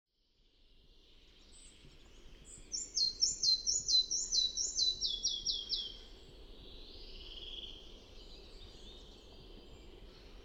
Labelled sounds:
Red-breasted Flycatcher (Ficedula parva)
- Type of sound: song
- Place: Boden, Boden Municipality, Norrbottens län, Sweden
- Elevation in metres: 20
- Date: 2019-05-26 04:40
- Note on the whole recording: 00:02,00:18,00:36,00:47,01:01